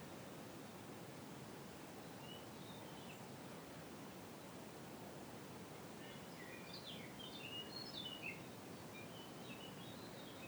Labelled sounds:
Eurasian Blackcap (Sylvia atricapilla)